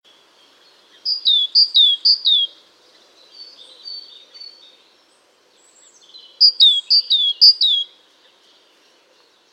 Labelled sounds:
Great Tit (Parus major)
- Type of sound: song
- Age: adult
- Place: Geel, Antwerpen, Vlaanderen, Belgium
- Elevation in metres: 20
- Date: 2020-04-28 10:15